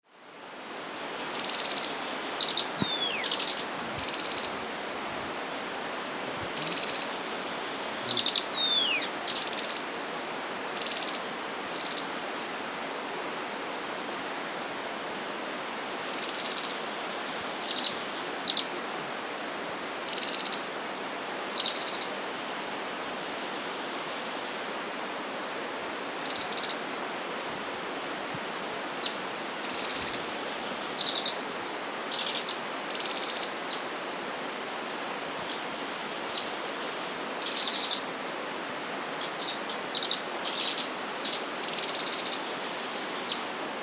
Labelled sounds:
Spot-winged Antbird (Myrmelastes leucostigma)
- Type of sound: alarm call, song
- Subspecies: subplumbeus
- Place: ACM Riberas del Zamora, Limón Indanza, Morona Santiago, Ecuador
- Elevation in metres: 800
- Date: 2014-01-22 17:00